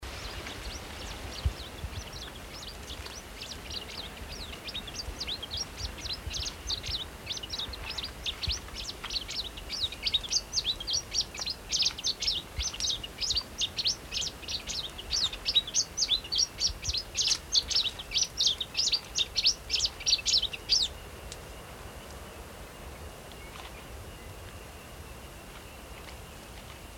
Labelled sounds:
Santa Marta Warbler (Myiothlypis basilica)
- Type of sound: song
- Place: Magdalena: San Lorenzo ridge, Sierra Nevada de Santa Marta, Colombia
- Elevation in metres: 2600
- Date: 2007-02-12 06:45
- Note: Humid forest. Krabbe (2008) cut 2. Tape reference: A 87-93